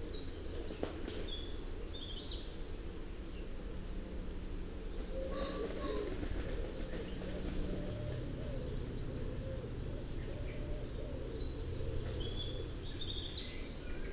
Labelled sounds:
Spotted Flycatcher (Muscicapa striata)
- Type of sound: call